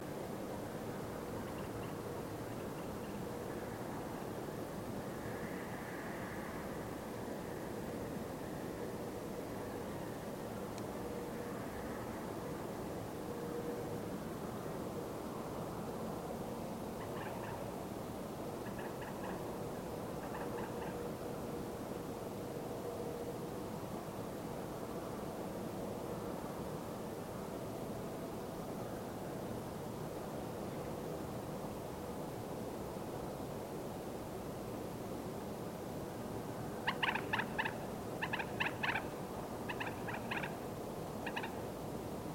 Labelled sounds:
Common Moorhen (Gallinula chloropus)
- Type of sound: call, nocturnal flight call
- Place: Driel, Overbetuwe, Gelderland, Netherlands
- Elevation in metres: 10
- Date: 2017-03-13 04:30